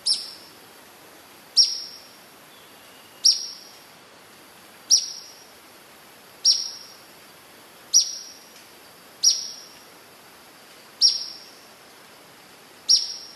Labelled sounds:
Ornate Flycatcher (Myiotriccus ornatus)
- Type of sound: call